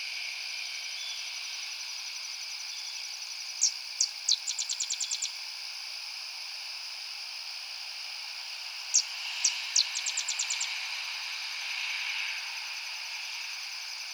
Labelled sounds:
Sedge Wren (Cistothorus stellaris)
- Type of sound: song